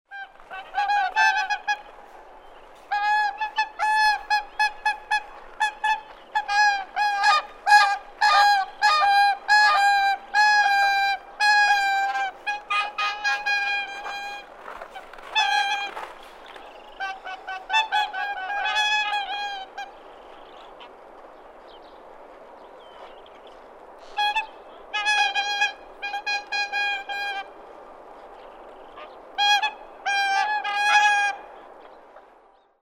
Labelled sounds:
Whooper Swan (Cygnus cygnus)
- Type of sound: song
- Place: Kushiro, Japan
- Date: 2009-01-17